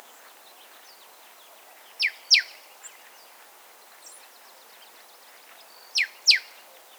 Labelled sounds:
Pyrrhuloxia (Cardinalis sinuatus)
- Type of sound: subsong
- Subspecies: sinuatus
- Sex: male
- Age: adult
- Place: Sabino Canyon National Recreation Area, Pima County, Arizona, United States
- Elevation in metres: 850
- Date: 2021-04-01 08:00
- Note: Part-song. Given by male following a chase with a female. Recording normalized and HP filtered below 500Hz using Audacity